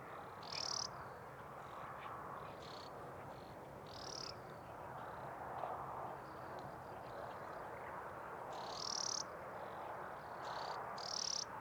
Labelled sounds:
Delicate Prinia (Prinia lepida)